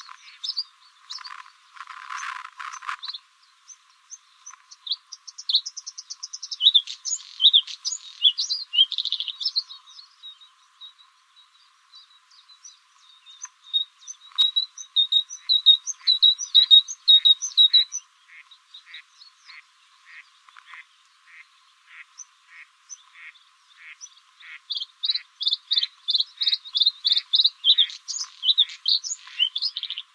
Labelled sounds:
Bluethroat (Luscinia svecica)
- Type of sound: song